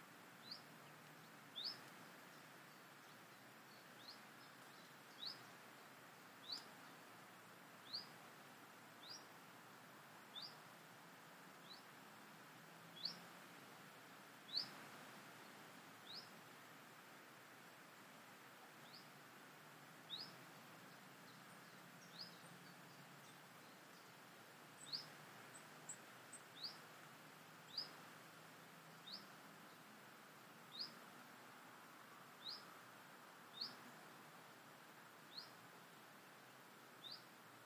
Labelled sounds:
Common Chiffchaff (Phylloscopus collybita)